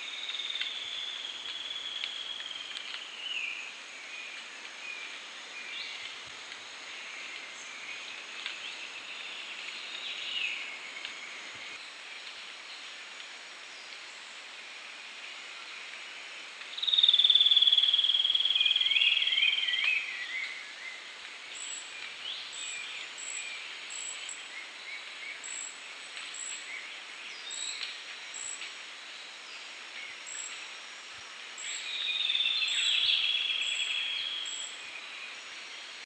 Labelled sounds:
Chestnut-winged Foliage-gleaner (Dendroma erythroptera)
- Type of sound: song